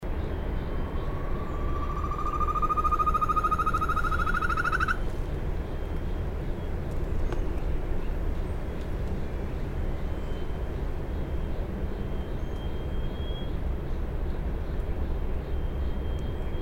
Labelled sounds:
Rufous-tailed Antthrush (Chamaeza ruficauda)
- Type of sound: song, half song
- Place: Serra dos Orgaos National Park. Teresopolis, Brazil
- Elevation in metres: 1400
- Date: 2008-11-12 11:42